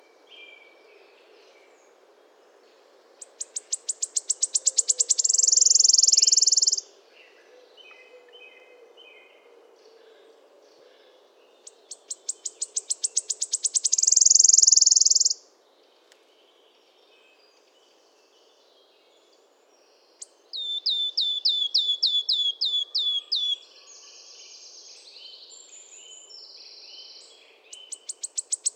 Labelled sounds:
Wood Warbler (Phylloscopus sibilatrix)
- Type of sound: song
- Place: Ireland (near Monaghan), Monaghan, County Monaghan, Ireland
- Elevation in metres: 100
- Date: 2021-05-22 9:00